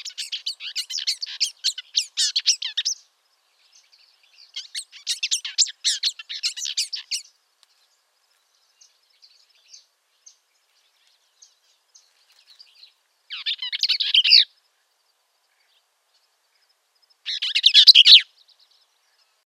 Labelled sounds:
Bell's Vireo (Vireo bellii)
- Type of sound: song